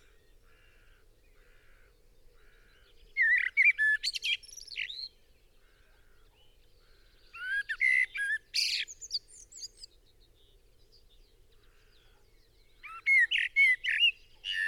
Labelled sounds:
Common Blackbird (Turdus merula)
- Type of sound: song